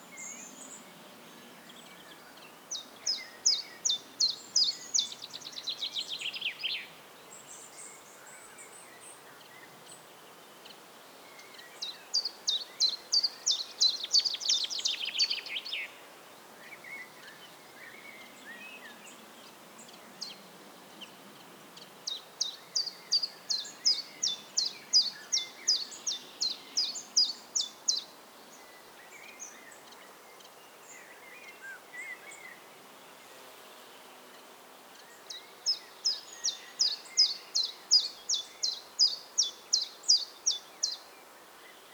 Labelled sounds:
Common Chiffchaff (Phylloscopus collybita)
- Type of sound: song